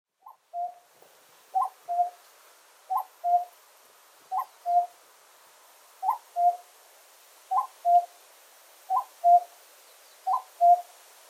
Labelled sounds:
Common Cuckoo (Cuculus canorus)
- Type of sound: song
- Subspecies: canorus
- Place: Cape Nanhui, China
- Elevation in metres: 0
- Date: 2019-06-24 14:30